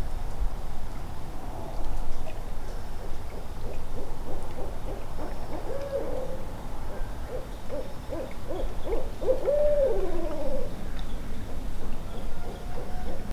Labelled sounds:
Barred Owl (Strix varia)